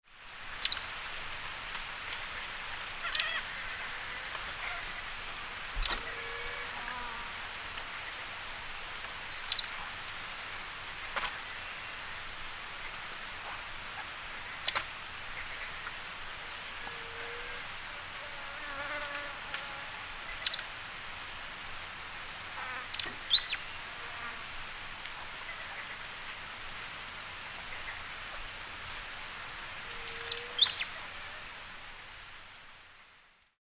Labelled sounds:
White-banded Swallow (Atticora fasciata)
- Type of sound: chamado
- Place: Estrada, Brazil
- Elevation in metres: 100
- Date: 2018-07-02 14:40